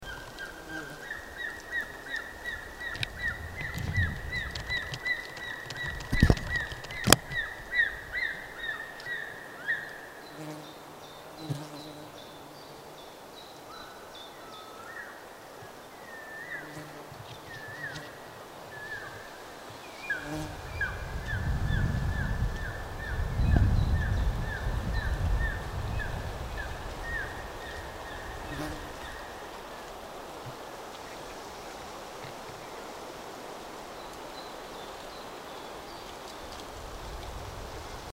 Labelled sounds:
Short-toed Snake Eagle (Circaetus gallicus)
- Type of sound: alarm call
- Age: adult
- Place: Borodianskyi district, Kyiv Oblast, Ukraine
- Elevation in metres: 160
- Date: 2020-06-07 12:59
- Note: Aggressive call of the Short-toed Eagle at territorial conflict